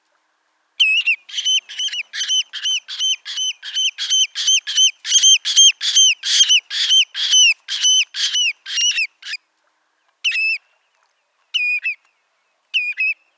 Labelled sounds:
Common Redshank (Tringa totanus)
- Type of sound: call, flight call
- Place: Castiglione della Pescaia, Provincia di Grosseto, Toscana, Italy
- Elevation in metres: 0
- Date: 2010-10-02 17:00